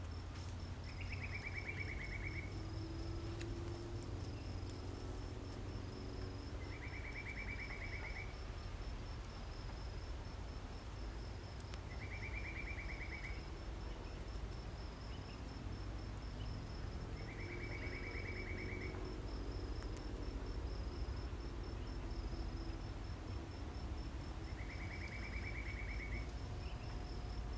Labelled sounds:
Spot-breasted Parrotbill (Paradoxornis guttaticollis)
- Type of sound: song
- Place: Nanmenxincun, Dali, Yunnan, China
- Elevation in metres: 2100
- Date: 2021-11-23 10:26